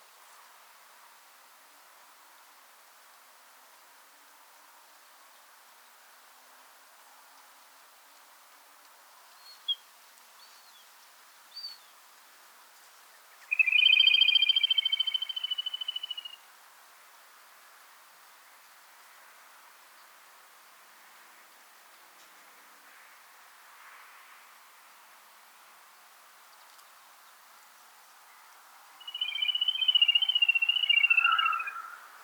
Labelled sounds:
Little Grebe (Tachybaptus ruficollis)
- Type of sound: song